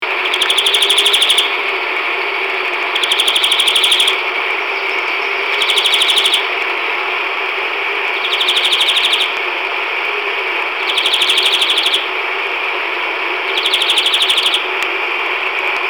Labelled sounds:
Green Shrike-babbler (Pteruthius xanthochlorus)
- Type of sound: call
- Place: Matupi, Mindat, Chin State, Myanmar
- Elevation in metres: 1300
- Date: 2006-02-23 10:30